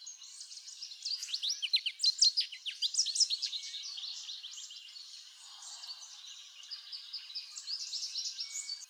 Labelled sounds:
American Goldfinch (Spinus tristis)
- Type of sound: call
- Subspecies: tristis
- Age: adult
- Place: Prairie State Park, MO, United States
- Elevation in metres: 260
- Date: 2023-05-09 07:20
- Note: vocalizations from two birds in chasing flight